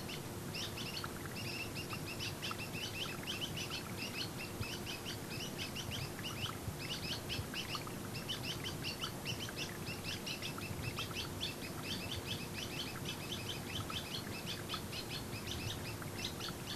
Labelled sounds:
Creamy-crested Spinetail (Cranioleuca albicapilla)